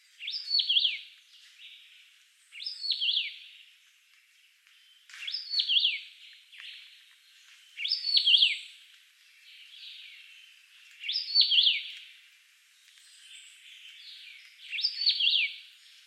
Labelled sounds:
Puerto Rican Vireo (Vireo latimeri)
- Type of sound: song
- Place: Rio Abajo State Forest, Puerto Rico
- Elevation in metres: 340
- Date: 2016-03-12 08:00